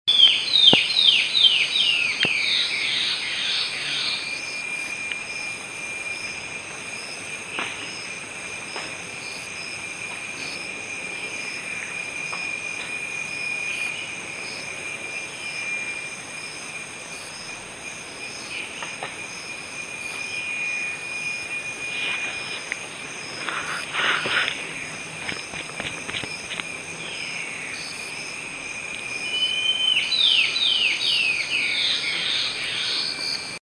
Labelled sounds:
White-breasted Antbird (Rhegmatorhina hoffmannsi)
- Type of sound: canto
- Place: Sítio do Seu Esdras - M. Direita, Porto Velho-RO, Rondônia, Brazil
- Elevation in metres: 90
- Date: 2013-08-04 10:40